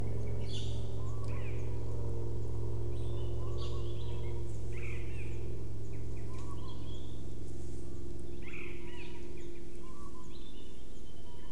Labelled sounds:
Australian Owlet-nightjar (Aegotheles cristatus)
- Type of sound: call
- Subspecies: cristatus
- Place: BPT04, Kakadu, West Arnhem Shire, Northern Territory, Australia
- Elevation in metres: 30
- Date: 2018-05-02 06:43